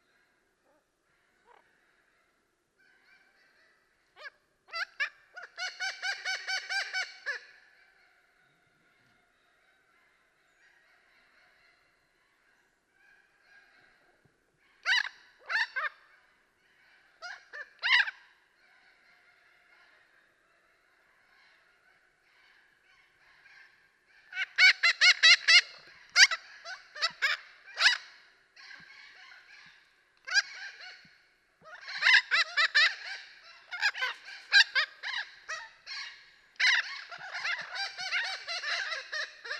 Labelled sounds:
Thick-billed Parrot (Rhynchopsitta pachyrhyncha)
- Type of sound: call